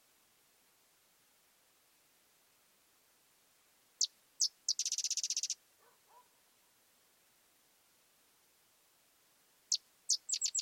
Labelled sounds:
Sedge Wren (Cistothorus stellaris)
- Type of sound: song